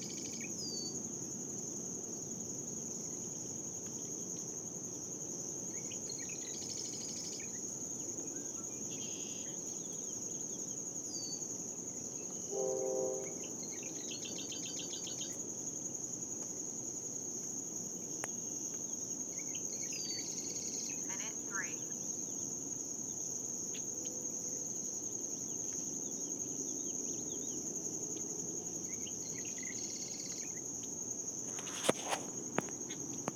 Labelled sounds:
Marsh Wren (Cistothorus palustris)
- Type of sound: song